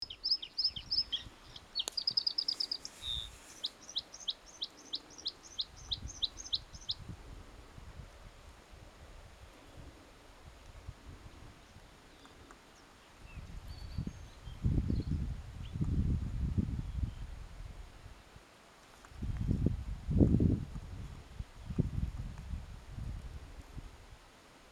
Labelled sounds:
Bluethroat (Luscinia svecica)
- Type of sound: song
- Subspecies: cyanecula
- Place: Toky, Pidvolochys'kyi district, Ternopil's'ka oblast, Ukraine
- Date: 2018-04-15 18:43